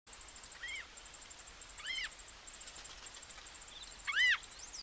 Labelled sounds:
Iberian Magpie (Cyanopica cooki)
- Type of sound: call
- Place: bollullos par del condado, huelva, andalucía, Spain
- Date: 2016-06-25